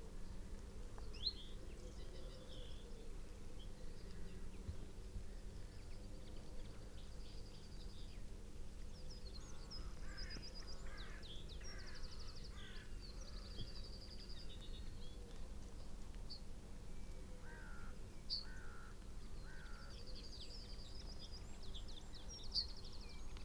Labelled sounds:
Common Chiffchaff (Phylloscopus collybita)